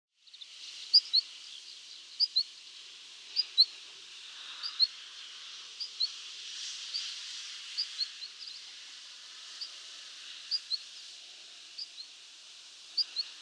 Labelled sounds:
Long-tailed Rosefinch (Carpodacus sibiricus)